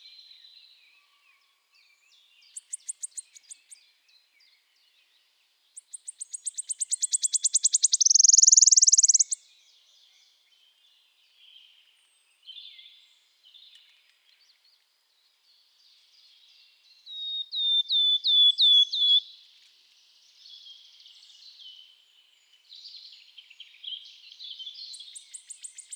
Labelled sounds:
Wood Warbler (Phylloscopus sibilatrix)
- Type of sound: song